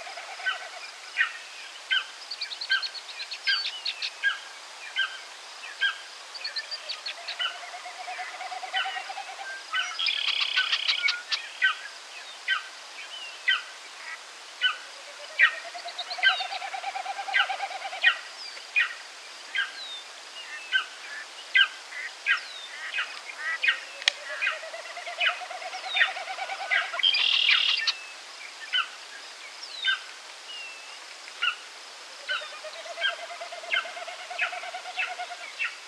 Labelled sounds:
Golden Eagle (Aquila chrysaetos)
- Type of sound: call